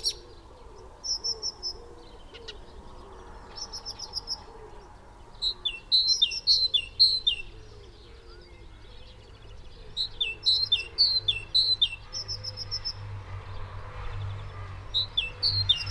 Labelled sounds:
Great Tit (Parus major)
- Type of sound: call